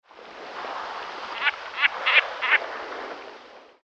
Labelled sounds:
Puna Ibis (Plegadis ridgwayi)
- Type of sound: song
- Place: PN Lauca, Parinacota, I Region, Chile
- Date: 2001-07-30